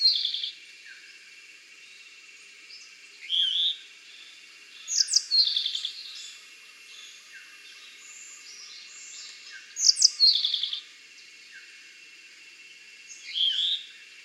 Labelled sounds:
Yellow-throated Euphonia (Euphonia hirundinacea)
- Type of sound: song